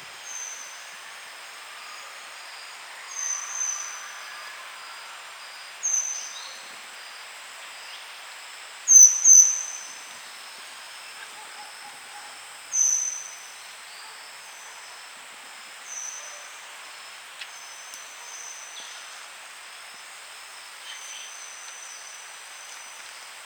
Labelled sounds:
White-crowned Forktail (Enicurus leschenaulti)
- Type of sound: flight call
- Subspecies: leschenaulti
- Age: adult
- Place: Sungai Congkak, Selangor, Malaysia
- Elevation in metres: 150
- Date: 2023-06-17 18:00